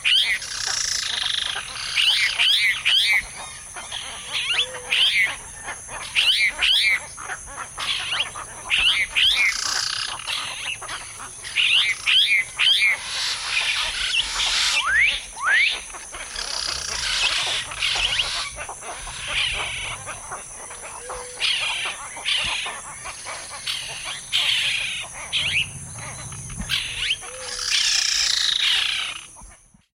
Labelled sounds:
Black-capped Donacobius (Donacobius atricapilla)
- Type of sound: song